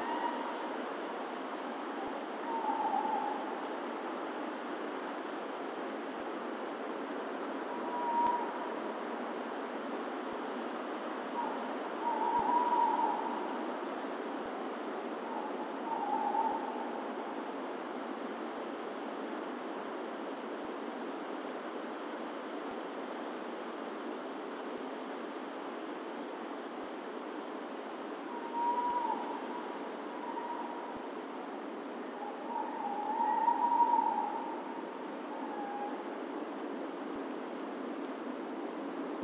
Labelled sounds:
Tawny Owl (Strix aluco)
- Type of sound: call